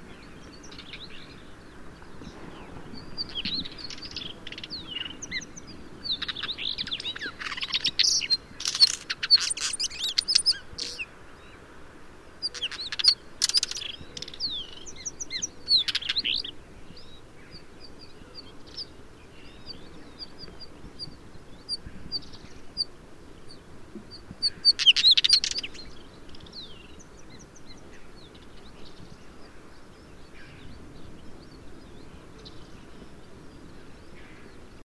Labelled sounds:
Northern Wheatear (Oenanthe oenanthe)